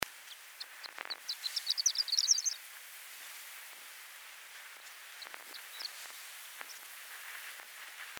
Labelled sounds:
Horned Lark (Eremophila alpestris)
- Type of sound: song
- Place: Bombay Hook NWR, Kent, Delaware, United States
- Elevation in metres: 0
- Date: 2013-05-24 11:00
- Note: Response to playback from a male on plowed stubble field. Windy